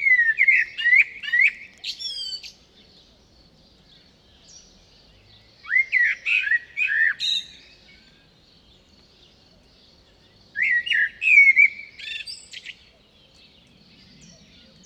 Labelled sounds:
Common Blackbird (Turdus merula)
- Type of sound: song